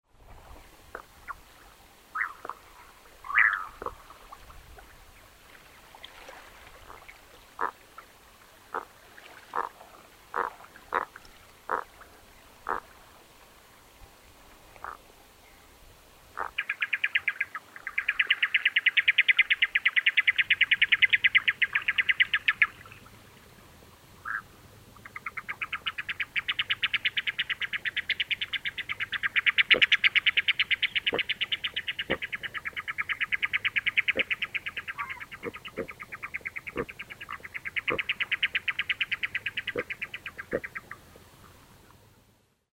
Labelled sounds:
Fuegian Steamer Duck (Tachyeres pteneres)
- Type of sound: duet, song
- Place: Ushuaia (Bahia Los Cauquenes), Tierra del Fuego, Argentina., Argentina
- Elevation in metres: 0